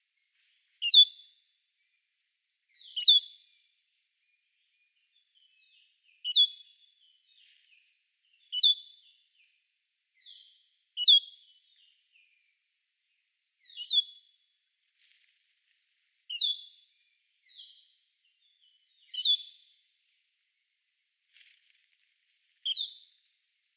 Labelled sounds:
White-chinned Thrush (Turdus aurantius)
- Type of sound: call
- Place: Ecclesdown Rd, Jamaica
- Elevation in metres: 300
- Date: 2016-03-10 14:00